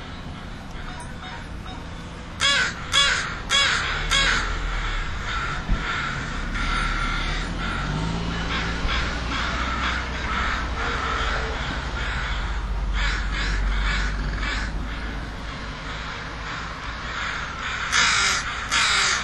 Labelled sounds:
American Crow (Corvus brachyrhynchos)
- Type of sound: call